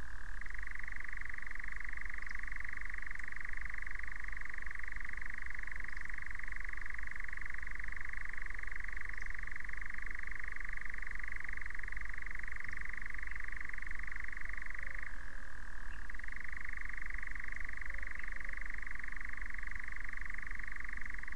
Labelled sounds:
European Nightjar (Caprimulgus europaeus)